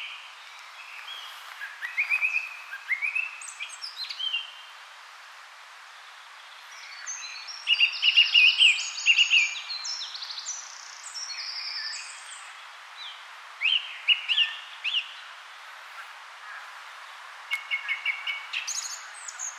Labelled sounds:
Song Thrush (Turdus philomelos)
- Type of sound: song